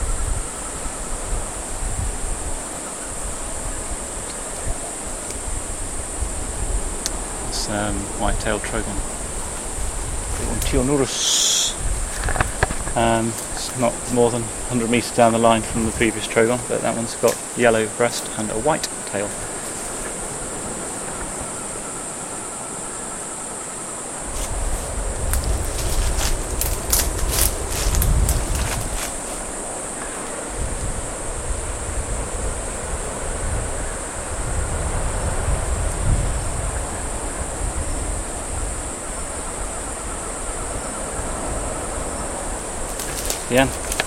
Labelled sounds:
White-tailed Trogon (Trogon chionurus)
- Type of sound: song